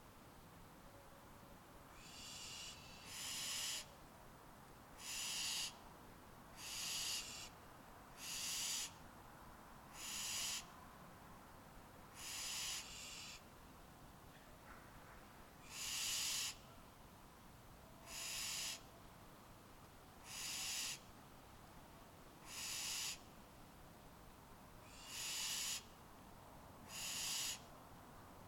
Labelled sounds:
Western Barn Owl (Tyto alba)